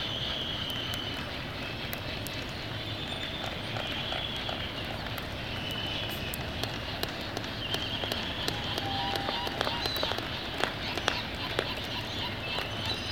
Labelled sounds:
Laysan Albatross (Phoebastria immutabilis)